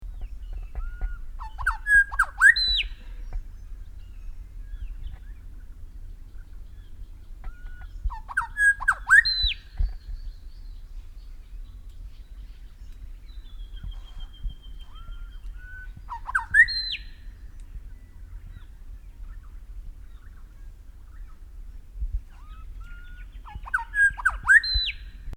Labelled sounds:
Grey Shrikethrush (Colluricincla harmonica)
- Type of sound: song
- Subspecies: harmonica
- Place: Mogo Creek, Yengo National Park, New South Wales, Australia
- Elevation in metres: 240